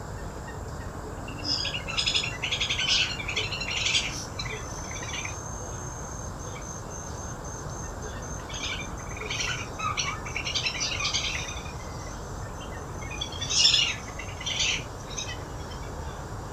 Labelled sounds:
Black Crake (Zapornia flavirostra)
- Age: adult
- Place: Jabi Recreational Park (near Abuja), Abuja Municipal Area Council, Federal Capital Territory, Nigeria
- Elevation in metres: 440
- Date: 2020-12-03 07:30